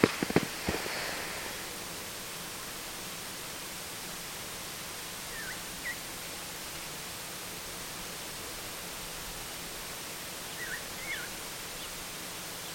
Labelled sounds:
Siberian Jay (Perisoreus infaustus)
- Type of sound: song